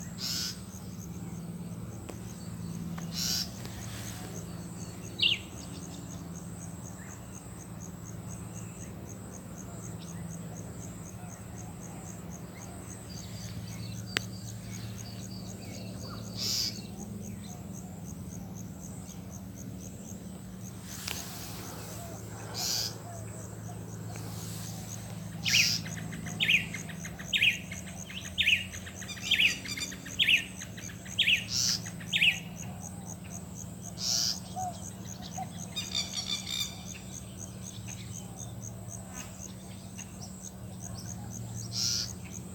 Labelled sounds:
Broad-billed Flycatcher (Myiagra ruficollis)
- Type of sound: call
- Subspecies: mimikae
- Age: adult
- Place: Brinkin, City of Darwin, Northern Territory, Australia
- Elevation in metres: 10
- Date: 2022-10-04 07:08